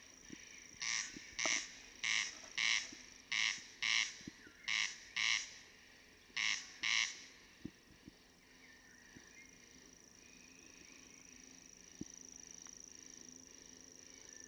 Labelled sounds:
Corn Crake (Crex crex)
- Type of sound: song
- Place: Matsalu National Park, Ridala Parish, Läänemaa, Estonia
- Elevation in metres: 0
- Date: 2020-07-07 21:30